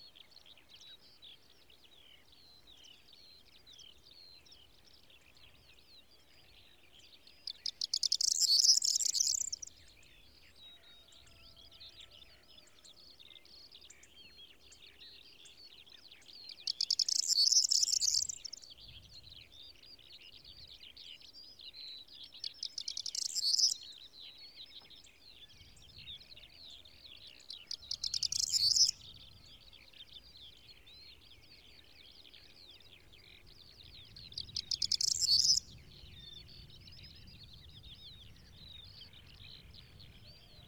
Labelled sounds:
Corn Bunting (Emberiza calandra)
- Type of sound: song